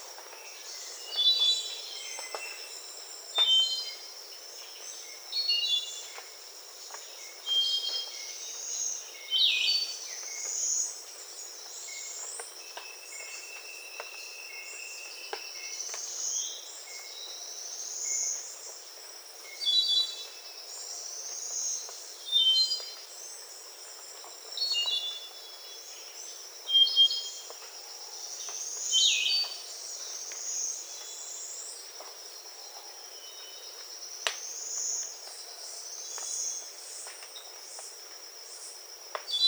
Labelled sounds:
Andean Solitaire (Myadestes ralloides)
- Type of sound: song